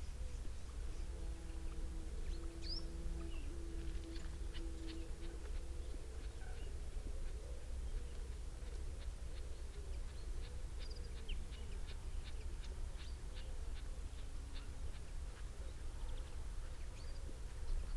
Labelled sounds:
Red-legged Partridge (Alectoris rufa)
- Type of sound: call